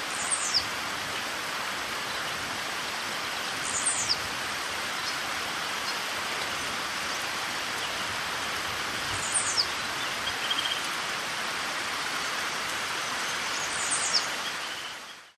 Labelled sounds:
Blue-black Grassquit (Volatinia jacarina)
- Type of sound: song